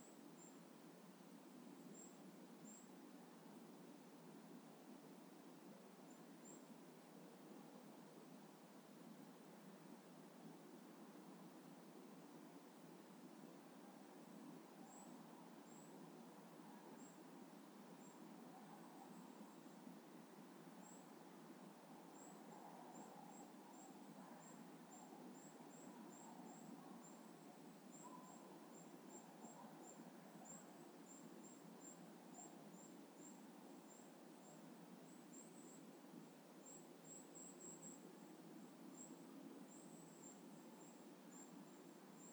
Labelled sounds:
Goldcrest (Regulus regulus)
- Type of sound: call